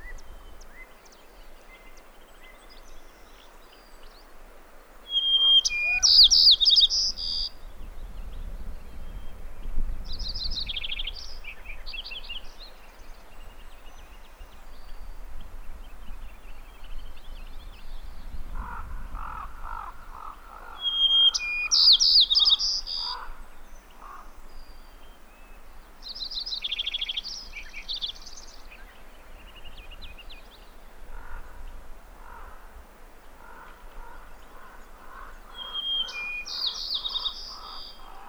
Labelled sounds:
White-crowned Sparrow (Zonotrichia leucophrys)
- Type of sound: song